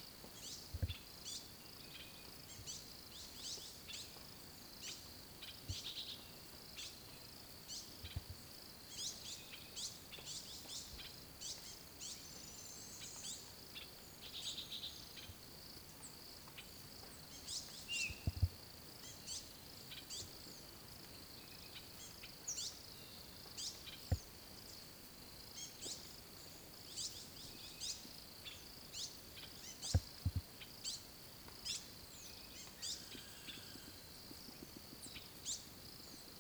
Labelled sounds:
Golden-rumped Euphonia (Chlorophonia cyanocephala)
- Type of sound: call